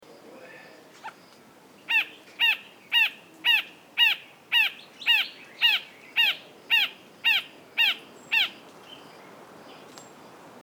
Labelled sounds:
Spot-flanked Barbet (Tricholaema lacrymosa)
- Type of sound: song
- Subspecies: radcliffei
- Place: Maasai Education Centre, Narok County, Kenya
- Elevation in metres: 1900
- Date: 2018-11-16 06:40